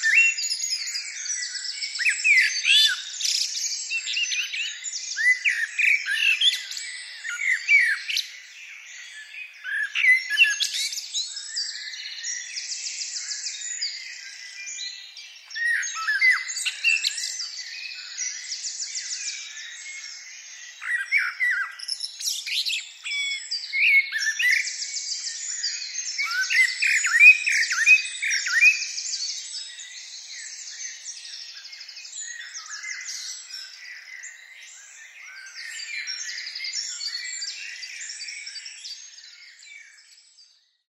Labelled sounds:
Common Blackbird (Turdus merula)
- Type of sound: song